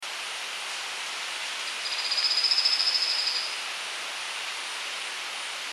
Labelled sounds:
Grey-capped Pygmy Woodpecker (Yungipicus canicapillus)
- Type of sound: drumming
- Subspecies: volzi
- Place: Mount Kerinci, West Sumatra, Sumatra, Indonesia
- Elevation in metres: 1800
- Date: 2016-07-04 14:00